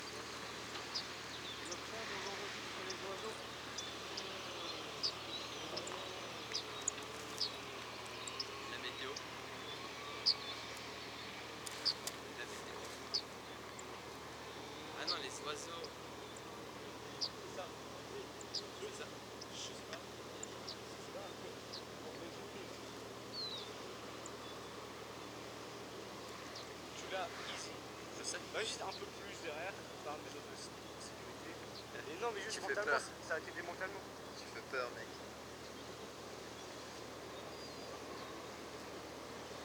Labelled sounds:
Yellowhammer (Emberiza citrinella)
- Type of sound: flight call, two types of flight calls
- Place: Lège-Cap-Ferret, Gironde, Nouvelle-Aquitaine, France
- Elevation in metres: 10
- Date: 2019-10-23 09:00